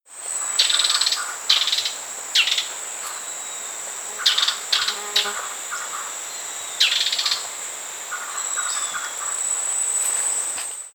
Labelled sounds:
Band-tailed Antshrike (Thamnophilus melanothorax)
- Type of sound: alarm call
- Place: Piste du carbet Bonaventure, French Guiana
- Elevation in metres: 110
- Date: 2020-07-22 07:00